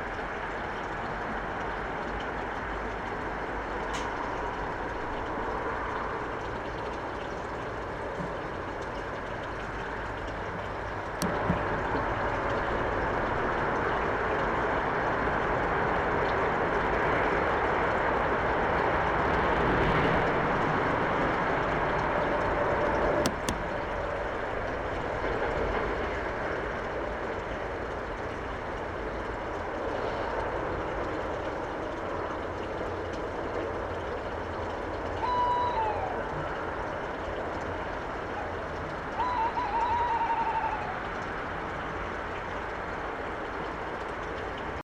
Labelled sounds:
Tawny Owl (Strix aluco)
- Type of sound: song